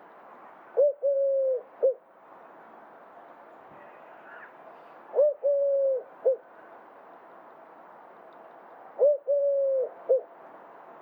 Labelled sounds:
Eurasian Collared Dove (Streptopelia decaocto)